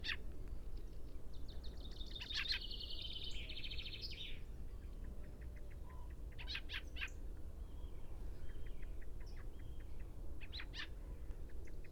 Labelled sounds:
Fieldfare (Turdus pilaris)
- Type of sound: call, flight call
- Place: Ryedale District (near West Heslerton), North Yorkshire, England, United Kingdom
- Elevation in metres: 170
- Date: 2018-03-28 06:59